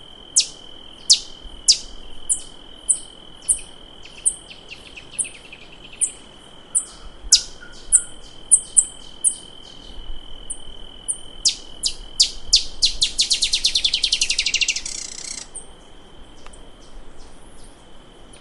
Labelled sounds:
Common Bush Tanager (Chlorospingus flavopectus)
- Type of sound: song